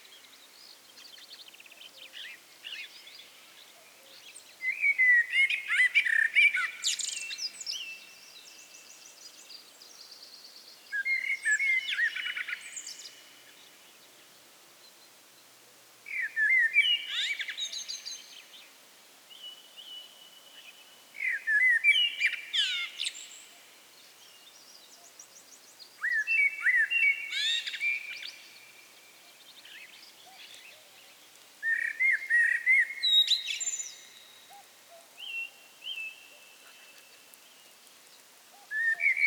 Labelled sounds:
Common Blackbird (Turdus merula)
- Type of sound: song